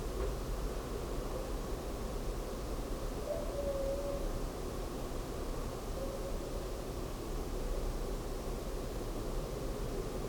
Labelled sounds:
Common Cuckoo (Cuculus canorus)
- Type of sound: nocturnal flight call
- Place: Premià de Mar, Spain
- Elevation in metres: 0
- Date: 2021-04-16 05:00